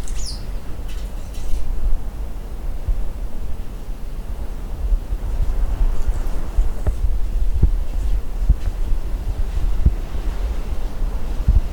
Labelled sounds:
White-crowned Wheatear (Oenanthe leucopyga)